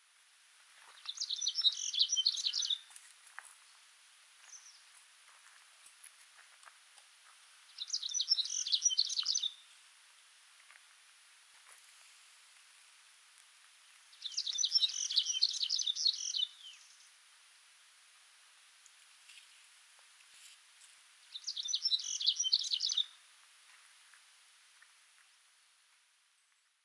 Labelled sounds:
Brown-rumped Bunting (Emberiza affinis)
- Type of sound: song
- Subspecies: nigeriae
- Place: Dindefelo-Segou, Kédougou, Senegal
- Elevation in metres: 160
- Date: 2018-02-26 18:15